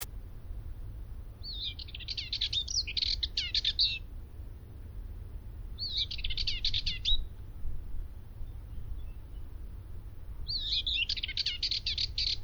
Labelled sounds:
Sardinian Warbler (Curruca melanocephala)
- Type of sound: song
- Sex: male
- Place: Narbolia, Provincia di Oristano, Sardegna, Italy
- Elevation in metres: 10
- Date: 2016-06-26 10:15